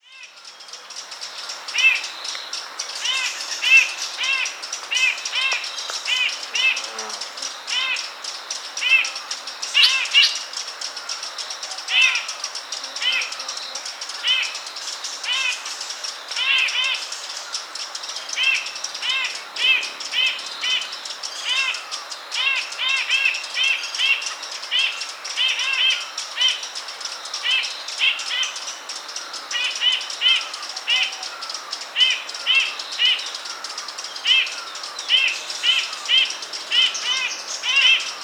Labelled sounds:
Grey-eyed Bulbul (Iole propinqua)
- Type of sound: alarm call
- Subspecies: propinqua
- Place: Phu Chi Dao, Wiang Kaen District, Chiang Rai, Thailand
- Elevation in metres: 1250
- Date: 2023-09-10 11:12
- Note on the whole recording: Mobbing response to an unseen predator in the treetops